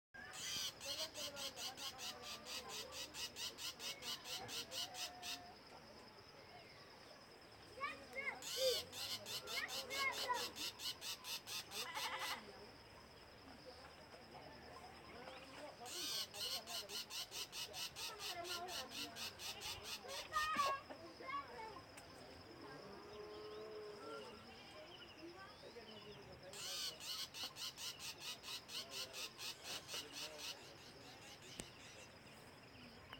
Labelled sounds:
Spotted Palm Thrush (Cichladusa guttata)
- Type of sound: call
- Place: kwakilusu, oloitoktok, Kenya
- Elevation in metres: 1400
- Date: 2020-05-12 17:54
- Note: a single bird seen between combretum leaves